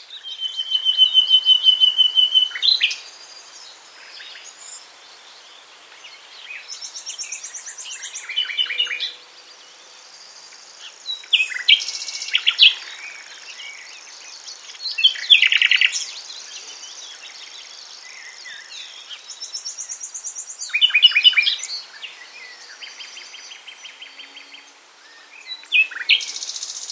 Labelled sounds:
Common Nightingale (Luscinia megarhynchos)
- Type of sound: song